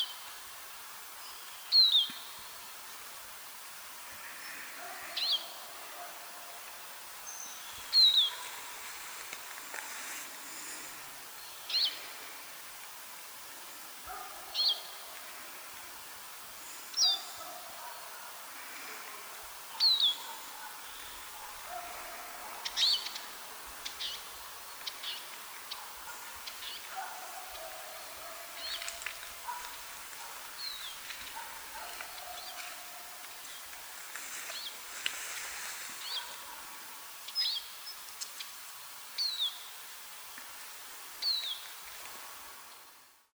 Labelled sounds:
Eurasian Siskin (Spinus spinus)
- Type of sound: aberrant